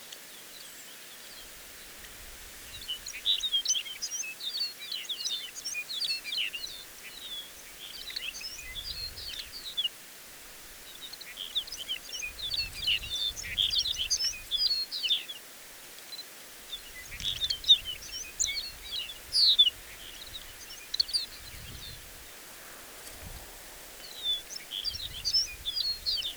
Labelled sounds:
Lapland Longspur (Calcarius lapponicus)
- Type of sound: song